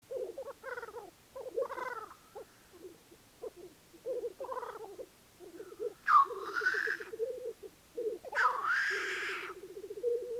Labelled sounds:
Black Grouse (Lyrurus tetrix)
- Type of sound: call, song
- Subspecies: tetrix
- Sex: male
- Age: adult
- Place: Severnyi, Gorod Cheboksary, Chuvashia Republic, Russian Federation
- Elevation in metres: 100
- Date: 2023-04-21 19:30
- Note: evening talk at sunset